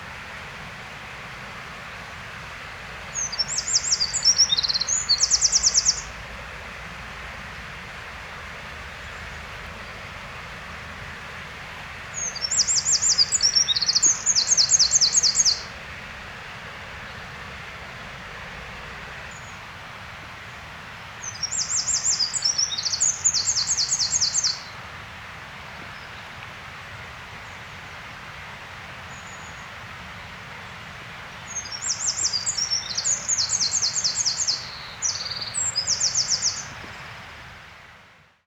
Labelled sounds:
Eurasian Wren (Troglodytes troglodytes)
- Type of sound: song